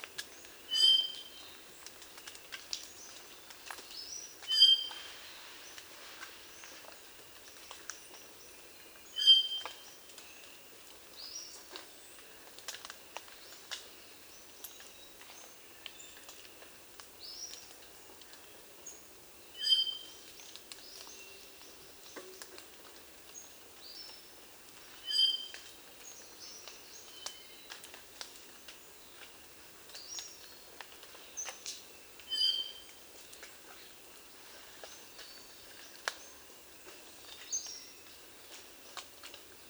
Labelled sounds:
Brown-backed Solitaire (Myadestes occidentalis)
- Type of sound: call
- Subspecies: occidentalis
- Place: San Pablo Etla, San Pablo Etla, Oaxaca, Mexico
- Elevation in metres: 2300
- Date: 2023-07-01 08:25